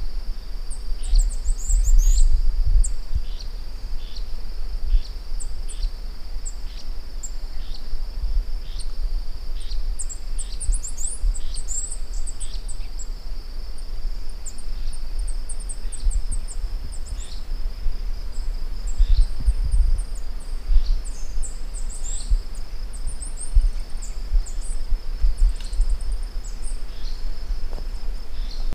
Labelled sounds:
Brown Tanager (Orchesticus abeillei)
- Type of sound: call